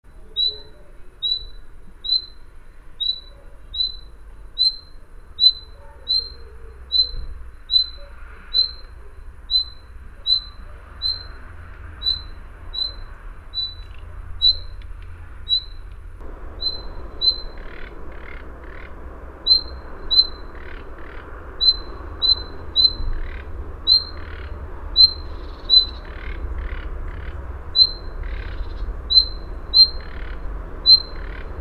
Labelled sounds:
Common Nightingale (Luscinia megarhynchos)
- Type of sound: alarm call
- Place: Rende (Santo Stefano), Cosenza, Calabria, Italy
- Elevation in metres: 320
- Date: 2014-07-16 20:45